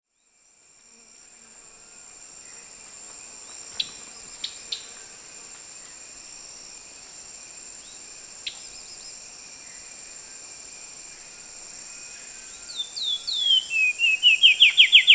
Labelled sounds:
Riverbank Warbler (Myiothlypis rivularis)
- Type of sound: call, song
- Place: Roura, route forestière du placer Tibourou, French Guiana
- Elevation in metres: 30
- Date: 2010-09-16